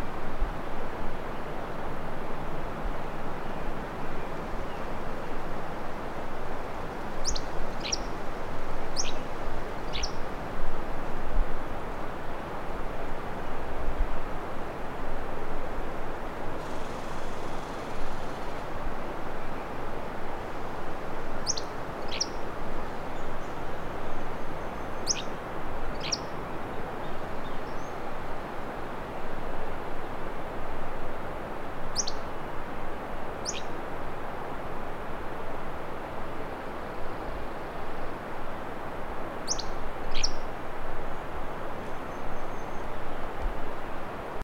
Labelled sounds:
Hammond's Flycatcher (Empidonax hammondii)
- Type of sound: song